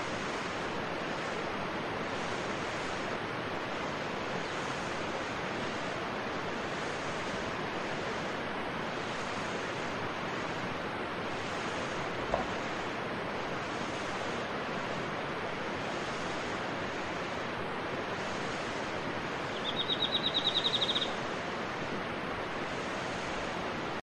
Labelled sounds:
Yellow-breasted Antwren (Herpsilochmus axillaris)
- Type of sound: song